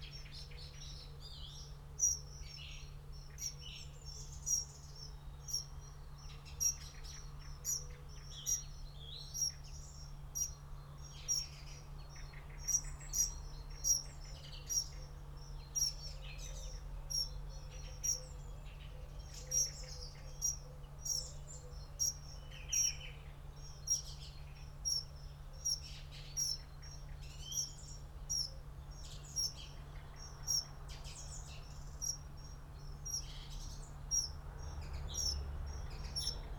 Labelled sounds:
Dunnock (Prunella modularis)